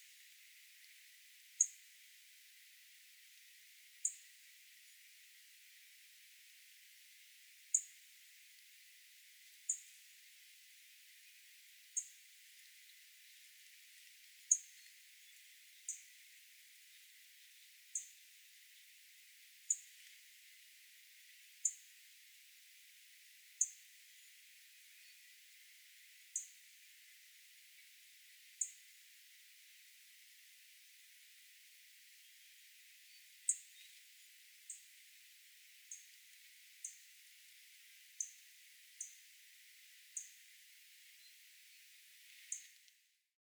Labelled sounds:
Yellow-throated Bunting (Emberiza elegans)
- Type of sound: call